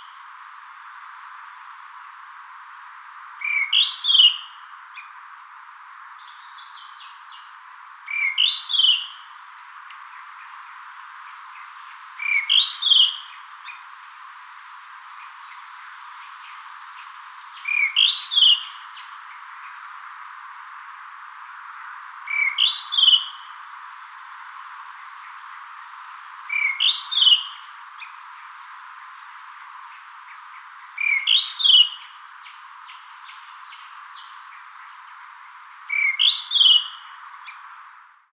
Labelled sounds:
Abyssinian Ground Thrush (Geokichla piaggiae)
- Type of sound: song